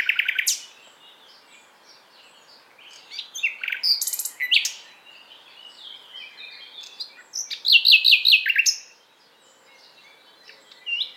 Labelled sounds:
Common Nightingale (Luscinia megarhynchos)
- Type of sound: song